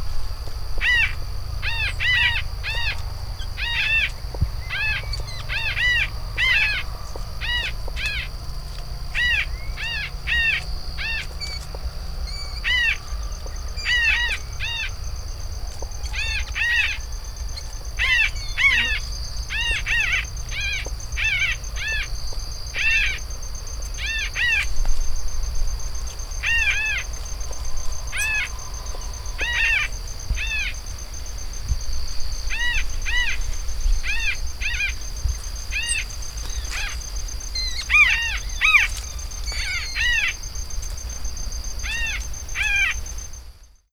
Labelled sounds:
Marsh Antwren (Formicivora acutirostris)